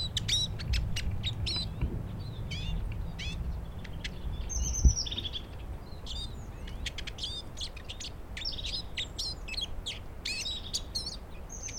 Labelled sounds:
Eurasian Siskin (Spinus spinus)